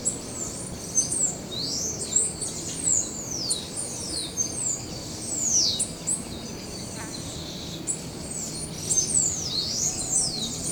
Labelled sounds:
Bananaquit (Coereba flaveola)
- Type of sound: song